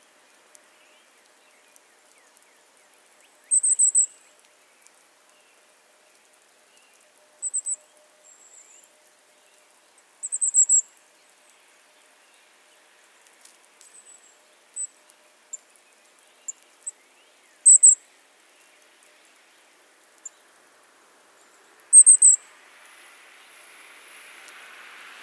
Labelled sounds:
Golden-crowned Kinglet (Regulus satrapa)
- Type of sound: call